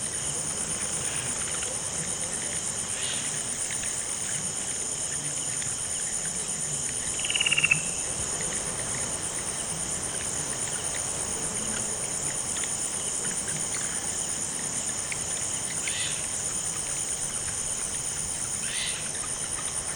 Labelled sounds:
Common Skittering Frog (Euphlyctis cyanophlyctis)